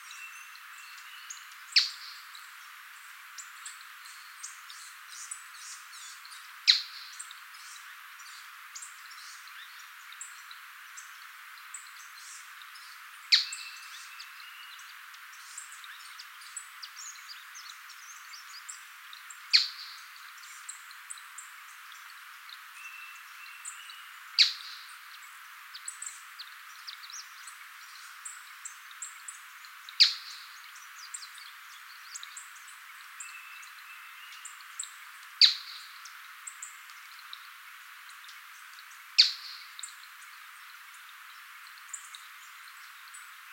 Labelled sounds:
Ash-colored Tapaculo (Myornis senilis)
- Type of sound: call
- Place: Cajamarca, Tolima, Colombia
- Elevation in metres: 3400
- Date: 2013-03-23 17:36
- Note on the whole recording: Ref OHM 433. Confidencia 70%. Un individuo en Chusque